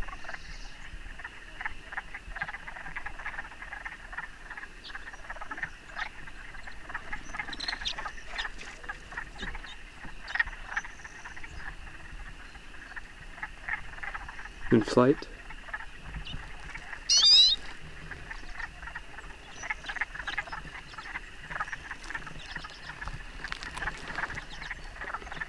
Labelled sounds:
Common Redpoll (Acanthis flammea)